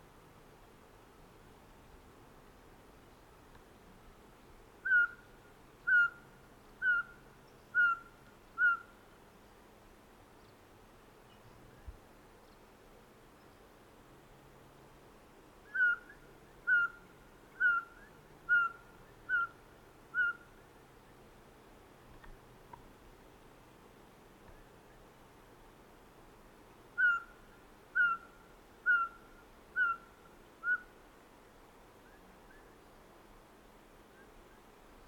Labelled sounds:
Yungas Pygmy Owl (Glaucidium bolivianum)